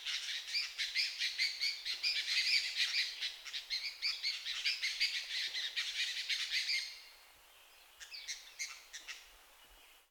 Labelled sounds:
Yellow-tufted Honeyeater (Lichenostomus melanops)
- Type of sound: alarm call